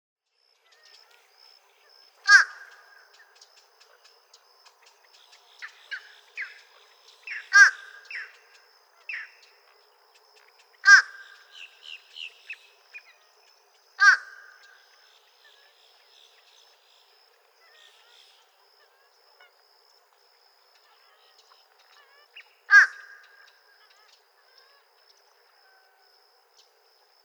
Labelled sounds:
Fish Crow (Corvus ossifragus)
- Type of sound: call
- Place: Viera Wetlands, Florida, United States
- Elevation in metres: 10
- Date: 2014-01-01 09:54
- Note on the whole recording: calling from a dead tree in the middle of the marsh same bird as XC163070